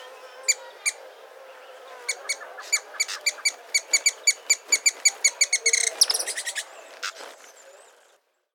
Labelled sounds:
Fiery-throated Hummingbird (Panterpe insignis)
- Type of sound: call
- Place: San Gerardo de Dota, Dota, San José Province, Costa Rica
- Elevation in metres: 2200
- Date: 2022-04-11 14:30